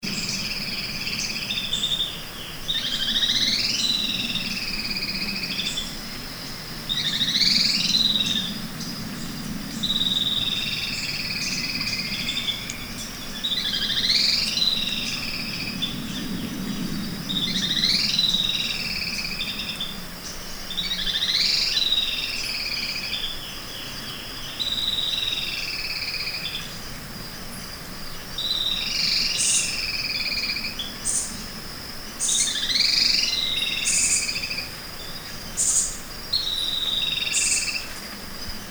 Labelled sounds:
Rufous-breasted Leaftosser (Sclerurus scansor)
- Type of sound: canto
- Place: Trilha dos Tucanos, Tapirai, São Paulo, Brazil
- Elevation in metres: 730
- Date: 2016-05-15 17:30